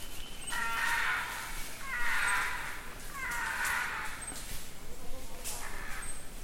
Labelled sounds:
Red-throated Caracara (Ibycter americanus)
- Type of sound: call
- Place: Anavilhanas, Amazonas, Brazil
- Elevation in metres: 30
- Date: 2017-09-10 09:40